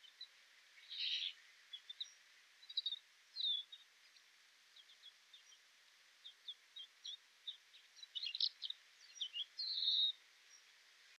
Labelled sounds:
Grey-capped Greenfinch (Chloris sinica)
- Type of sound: subsong